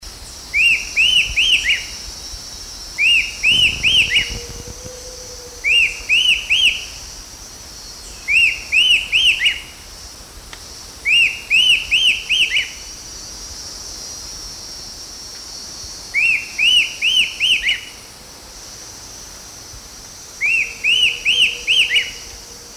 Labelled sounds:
Rufous-tailed Attila (Attila phoenicurus)
- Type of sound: song
- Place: Itatiaia National Park. Três Picos trail, Brazil
- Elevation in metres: 2300
- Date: 1997-11-05 16:17